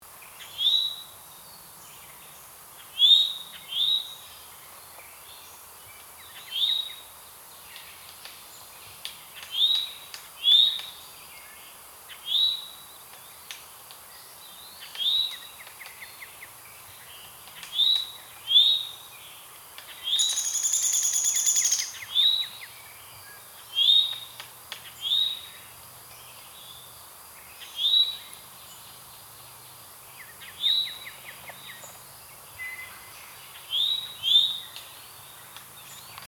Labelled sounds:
Eastern Towhee (Pipilo erythrophthalmus)
- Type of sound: alarm call, call
- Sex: female, male
- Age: adult
- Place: Stephens State Forest - Thousand Acre Unit, Monroe County, Iowa, United States
- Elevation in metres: 300
- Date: 2023-07-15 07:00
- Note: Pair, about 10m away in deciduous forest, seemingly agitated and possibly near nest